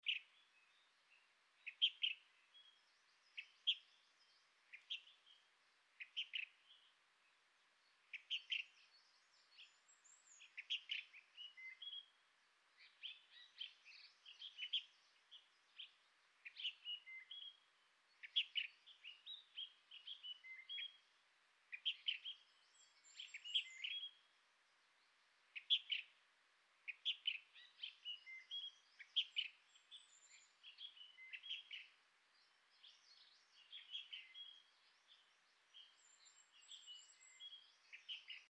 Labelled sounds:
Collared Finchbill (Spizixos semitorques)
- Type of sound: call
- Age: adult
- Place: 天目山, Hangzhou, Zhejiang, China
- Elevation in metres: 1100
- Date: 2023-05-02 07:10